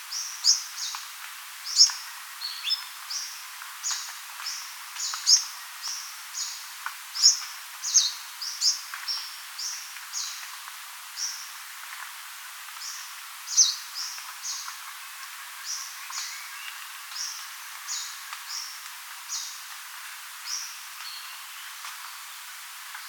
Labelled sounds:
White-tailed Crested Flycatcher (Elminia albonotata)
- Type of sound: call